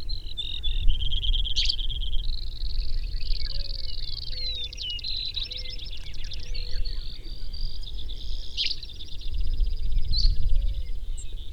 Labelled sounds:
Brewer's Sparrow (Spizella breweri)